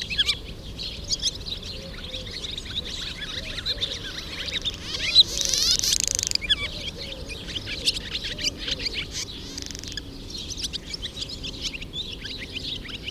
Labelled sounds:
Barn Swallow (Hirundo rustica)